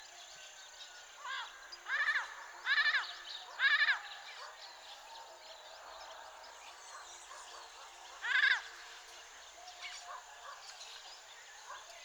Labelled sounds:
Yellow-headed Amazon (Amazona oratrix)
- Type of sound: call
- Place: Oaxaca, San Augustin Etla, terreno de Golf, Mexico
- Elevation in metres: 1700
- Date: 2020-05-18 08:30